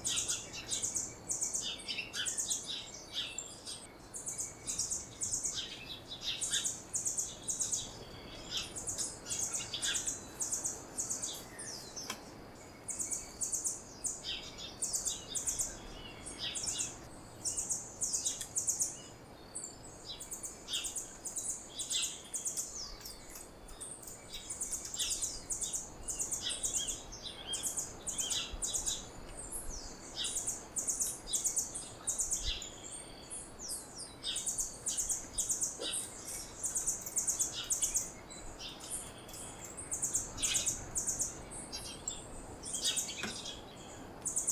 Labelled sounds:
Glittering-throated Emerald (Chionomesa fimbriata)
- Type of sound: song